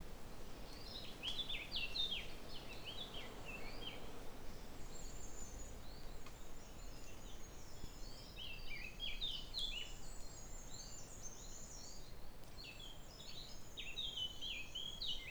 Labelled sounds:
Eurasian Blackcap (Sylvia atricapilla)
- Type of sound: song
- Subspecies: gularis
- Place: Barreiro da Faneca, Vila do Porto, Azores, Portugal
- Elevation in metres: 220
- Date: 2023-04-30 14:07